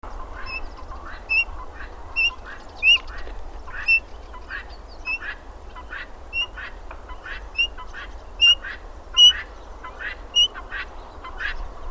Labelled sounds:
Black-winged Kite (Elanus caeruleus)
- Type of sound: call, flight call
- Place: espartinas, sevilla, andalucía, Spain
- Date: 2017-01-07